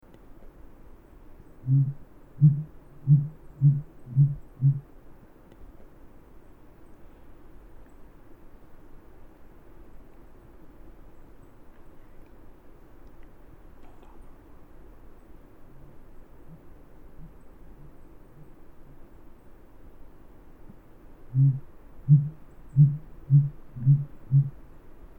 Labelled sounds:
Sooty Grouse (Dendragapus fuliginosus)
- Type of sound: song
- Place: Capitol State Forest, Grays Harbor Co., Washington, United States
- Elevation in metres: 300
- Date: 2011-04-21 09:10
- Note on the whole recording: from a bird singing high up in a large conifer